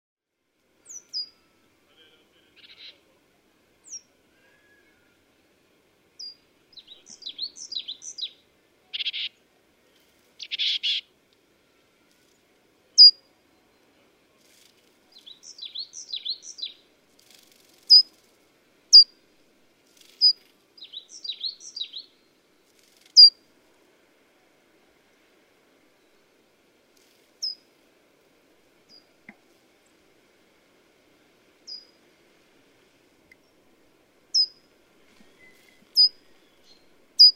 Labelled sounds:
Coal Tit (Periparus ater)
- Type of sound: call, song
- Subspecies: cypriotes
- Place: Troodos, Limassol, Cyprus
- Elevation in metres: 1700
- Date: 2013-08-30 14:00
- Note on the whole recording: two birds foraging in dry pine forest, Equipment used: Telinga Pro7 Stereo Dat Mic, Sound devices 702